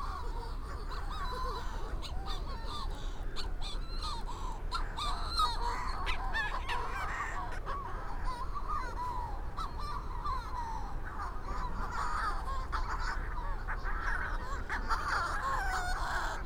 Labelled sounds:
Manx Shearwater (Puffinus puffinus)